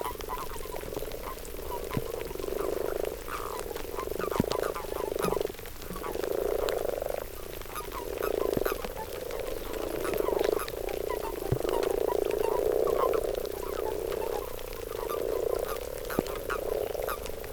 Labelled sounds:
Common Frog (Rana temporaria)
- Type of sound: advertisement call